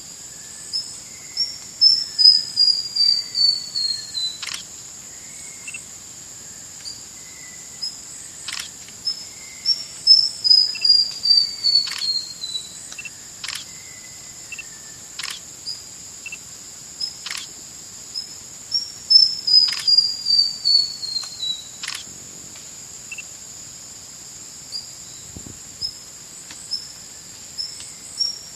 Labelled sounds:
Cinnamon Neopipo (Neopipo cinnamomea)
- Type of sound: song